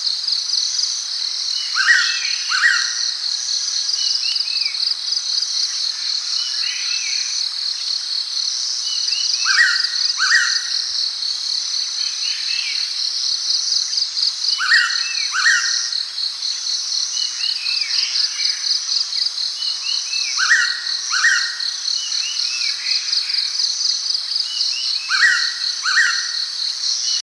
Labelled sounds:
Blue-winged Pitta (Pitta moluccensis)
- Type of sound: song